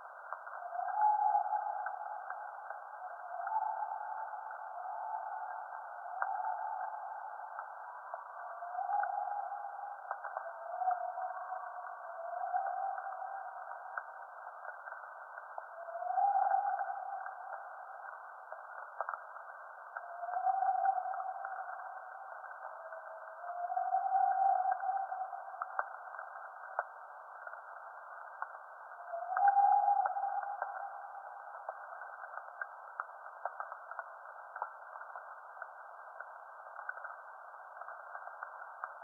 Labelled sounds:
Tawny Owl (Strix aluco)
- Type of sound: song